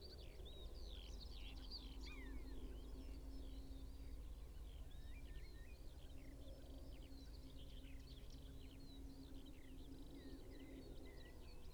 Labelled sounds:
Common Buzzard (Buteo buteo)
- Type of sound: call, flight call
- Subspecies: buteo
- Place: Ryedale District (near East Lutton), North Yorkshire, England, United Kingdom
- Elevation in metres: 90
- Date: 2023-05-06 07:09